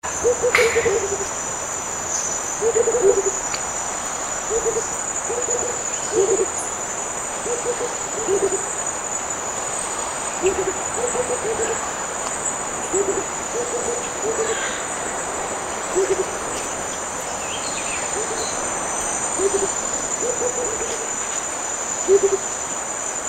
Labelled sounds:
Rufous Motmot (Baryphthengus martii)
- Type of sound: song
- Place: La Tirimbina Lodge, Costa Rica
- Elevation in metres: 150
- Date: 2012-07-10
- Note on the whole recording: noise from the river near the lodge as well as some Dink Frogs